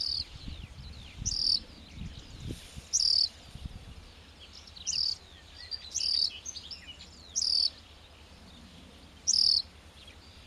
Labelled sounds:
Corn Bunting (Emberiza calandra)
- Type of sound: call